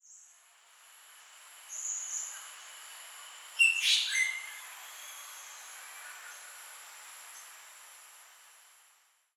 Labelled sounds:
Crow-billed Drongo (Dicrurus annectens)
- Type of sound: call
- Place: BirdLife International (Asia) Office, Singapore
- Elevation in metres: 20
- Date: 2022-01-24 17:00